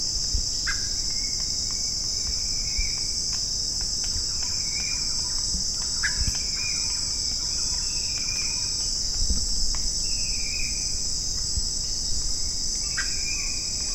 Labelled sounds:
White-necked Thrush (Turdus albicollis)
- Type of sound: alarm call
- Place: Inkaterra Guides Field Station, Tambopata, Madre de Dios, Peru
- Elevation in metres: 200
- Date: 2019-09-04 17:00